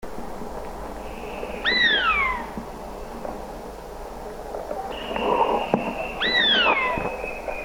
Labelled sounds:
Crane Hawk (Geranospiza caerulescens)
- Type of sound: call
- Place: Chacras, El Oro, Ecuador
- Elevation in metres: 20
- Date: 2000-08-20 08:00